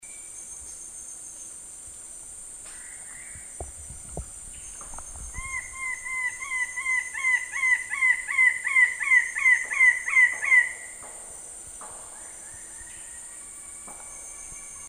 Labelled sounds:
Greater Bird-of-paradise (Paradisaea apoda)
- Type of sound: female calling
- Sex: female
- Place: Kiunga Km17 on road to Tabubil, Papua New Guinea
- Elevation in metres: 300
- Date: 2009-07-15 11:00
- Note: not sure of elevation for this site